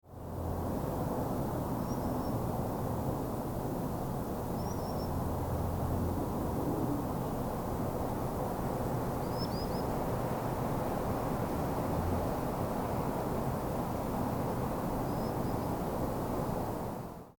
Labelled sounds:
Common Sandpiper (Actitis hypoleucos)
- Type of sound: nocturnal flight call
- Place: Pihlajamäki, Helsinki, Uusimaa, Finland
- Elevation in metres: 40
- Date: 2020-05-21 01:38